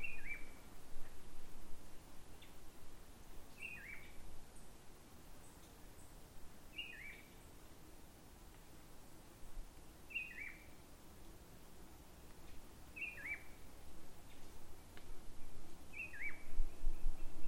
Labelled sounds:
Grey-breasted Wood Wren (Henicorhina leucophrys)
- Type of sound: song